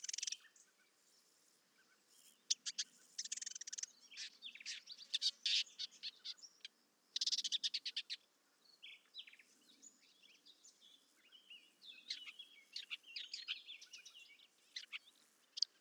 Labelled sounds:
Woodchat Shrike (Lanius senator)